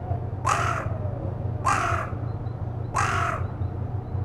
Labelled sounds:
Hooded Crow (Corvus cornix)
- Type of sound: call
- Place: L'vivs'ka city council (near L'viv), Lviv Oblast, Ukraine
- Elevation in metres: 320
- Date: 2021-02-17 10:00